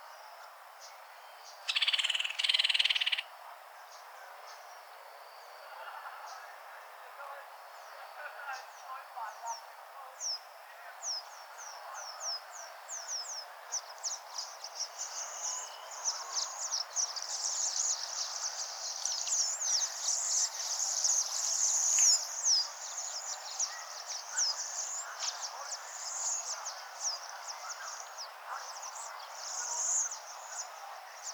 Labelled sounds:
Red-crowned Woodpecker (Melanerpes rubricapillus)